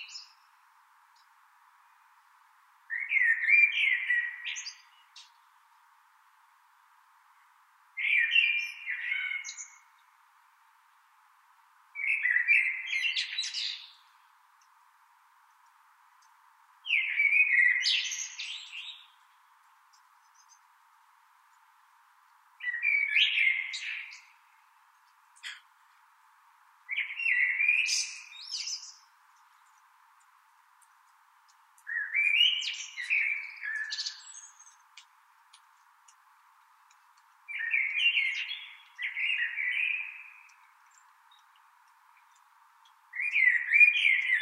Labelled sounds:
Common Blackbird (Turdus merula)
- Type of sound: song